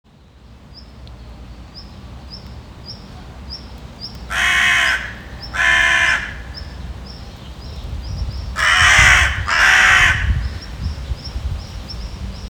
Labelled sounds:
Hooded Crow (Corvus cornix)
- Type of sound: alarm call
- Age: adult
- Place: Miska likarnia #6, Dnipro, Ukraine
- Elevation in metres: 80
- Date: 2022-06-05 13:30